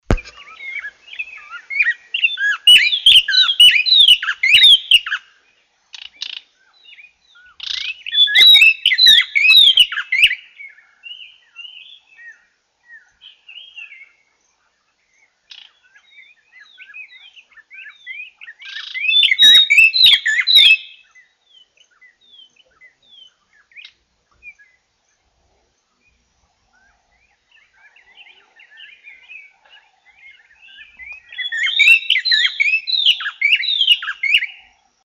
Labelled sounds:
White-browed Robin-Chat (Cossypha heuglini)
- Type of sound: call
- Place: South Luangwa National Park Home, Zambia
- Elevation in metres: 510
- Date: 2004-01-10 05:30
- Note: Wind affects recording